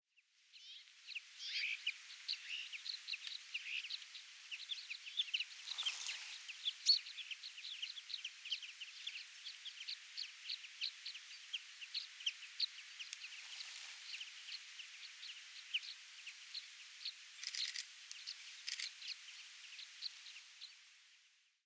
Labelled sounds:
Red Crossbill (Loxia curvirostra)
- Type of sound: flight call
- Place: Westenschouwen, Schouwen-Duiveland, Zeeland, Netherlands
- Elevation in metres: 10
- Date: 2023-11-04 09:08